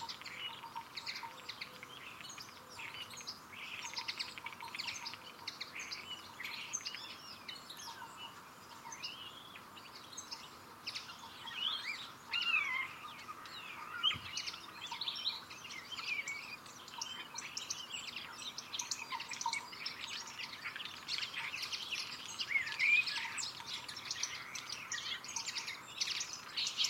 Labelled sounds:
Common Starling (Sturnus vulgaris)